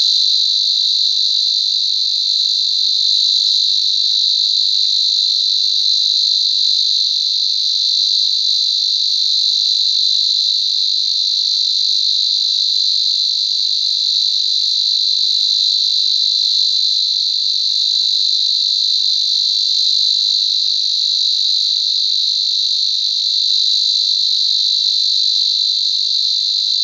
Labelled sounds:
Savi's Warbler (Locustella luscinioides)